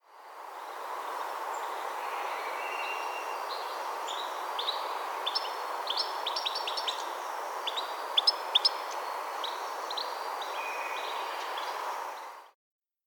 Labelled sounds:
European Goldfinch (Carduelis carduelis)
- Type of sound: flight call
- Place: Stockholm, Stockholm Municipality, Stockholms län, Sweden
- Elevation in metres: 40
- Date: 2020-05-14 04:30